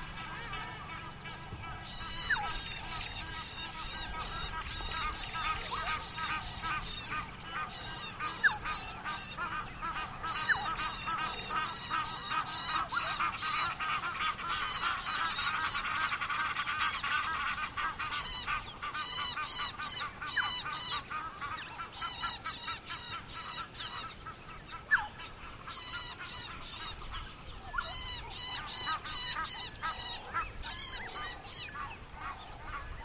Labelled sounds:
Northern Fiscal (Lanius humeralis)
- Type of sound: begging call